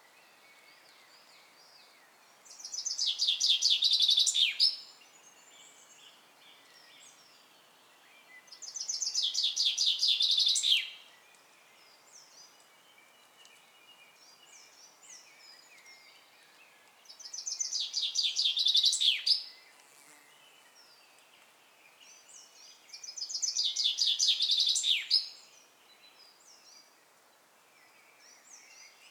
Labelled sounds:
Common Chaffinch (Fringilla coelebs)